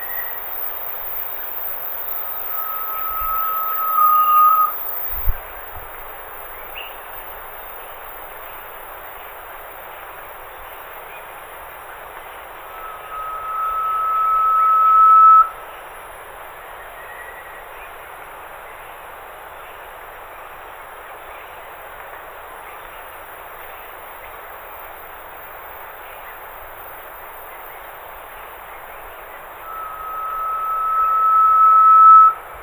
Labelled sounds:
Black-crowned Pitta (Erythropitta ussheri)
- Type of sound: song